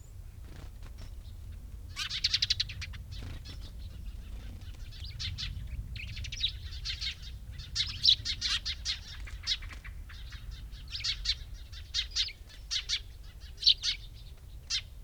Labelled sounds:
Eurasian Tree Sparrow (Passer montanus)
- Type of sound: call
- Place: Ryedale District (near West Lutton), North Yorkshire, England, United Kingdom
- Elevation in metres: 90
- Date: 2014-01-11 07:50